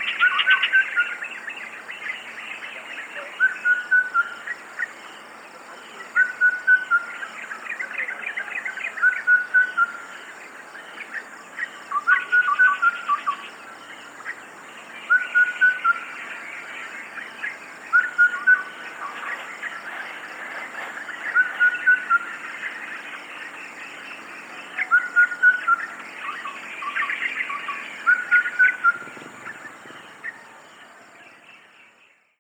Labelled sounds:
Indian Cuckoo (Cuculus micropterus)
- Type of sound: song